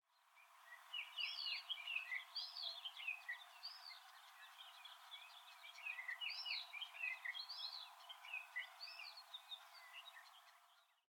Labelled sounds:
White-throated Robin-Chat (Cossypha humeralis)
- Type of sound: call
- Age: adult
- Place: City of Matlosana (near Klerksdorp), Southern DC, North West, South Africa
- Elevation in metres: 1400
- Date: 2022-03-25 05:00
- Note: If one listens carefully one can just make out the trilling call this bird gives